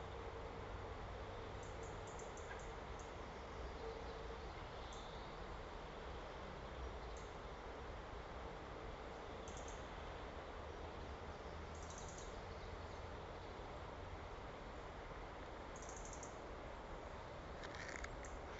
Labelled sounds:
European Robin (Erithacus rubecula)
- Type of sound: alarm call